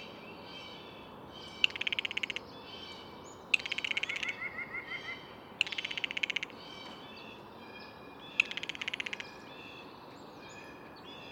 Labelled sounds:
Blue Jay (Cyanocitta cristata)
- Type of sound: call